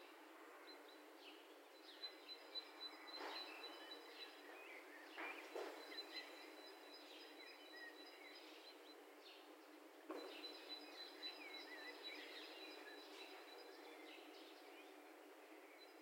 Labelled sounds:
House Sparrow (Passer domesticus)